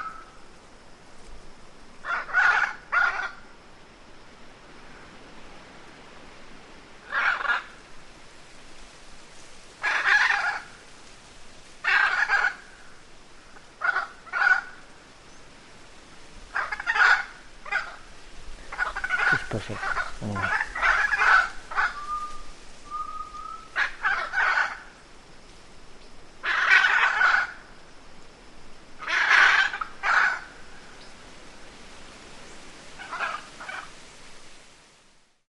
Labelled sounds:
Hyacinth Macaw (Anodorhynchus hyacinthinus)
- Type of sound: call